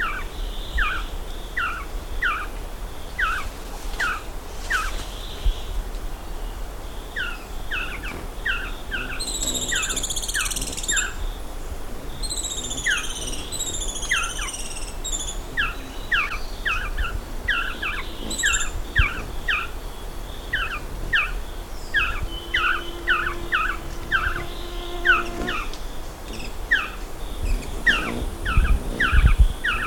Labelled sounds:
White-booted Racket-tail (Ocreatus underwoodii)